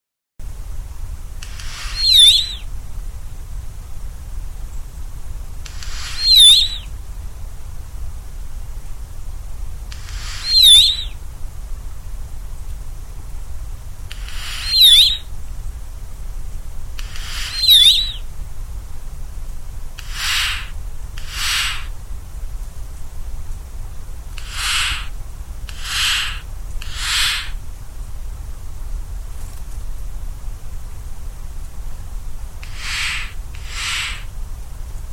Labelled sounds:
Turquoise Jay (Cyanolyca turcosa)
- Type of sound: song
- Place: La Libertad, Cañar, Ecuador
- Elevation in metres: 3000
- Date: 2002-08-19 17:00